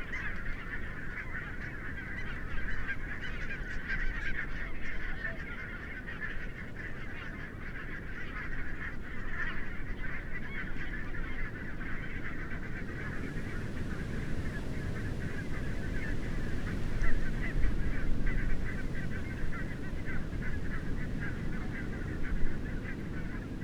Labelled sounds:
Barnacle Goose (Branta leucopsis)